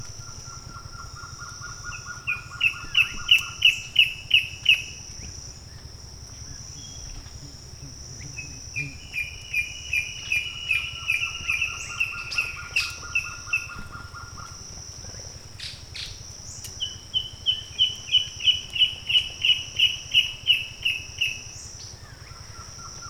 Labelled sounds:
Bamboo Antshrike (Cymbilaimus sanctaemariae)
- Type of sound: song
- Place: Peru CICRA, Madre de Dios, PE, Bolivia
- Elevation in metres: 350
- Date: 2006-08-14